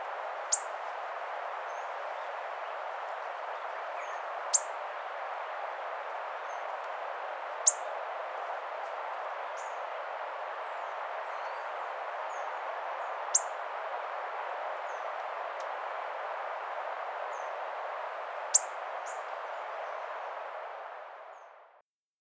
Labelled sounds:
Grey-hooded Bush Tanager (Cnemoscopus rubrirostris)
- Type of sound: call
- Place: Guango Lodge, Napo, Ecuador
- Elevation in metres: 2700
- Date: 2017-09-14 08:00